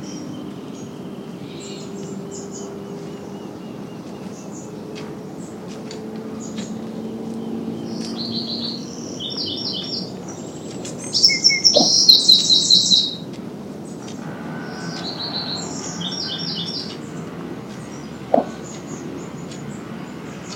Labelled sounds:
Bewick's Wren (Thryomanes bewickii)
- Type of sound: song